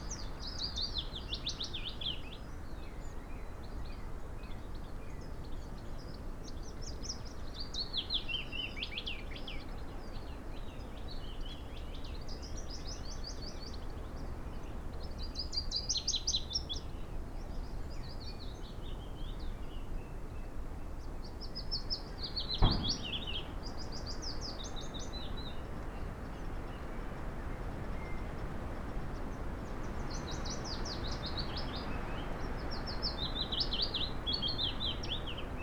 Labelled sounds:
Willow Warbler (Phylloscopus trochilus)
- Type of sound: song